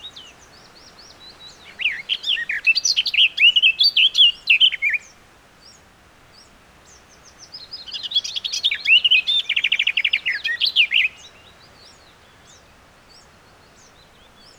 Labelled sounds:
Garden Warbler (Sylvia borin)